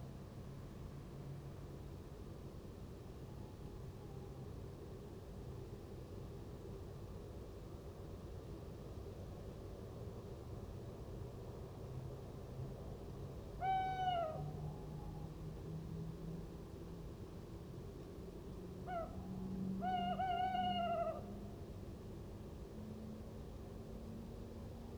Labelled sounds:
Tawny Owl (Strix aluco)
- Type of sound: song